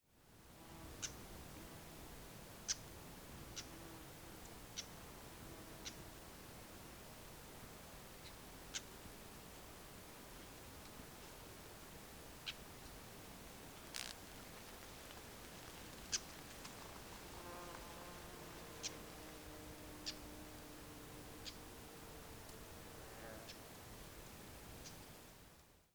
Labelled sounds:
Marmora's Warbler (Curruca sarda)
- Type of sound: call
- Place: Djebel Statir, Ouergech, Ghardimaou, Gouvernorat de Jendouba, Tunisia
- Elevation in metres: 1100
- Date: 2015-11-13 10:35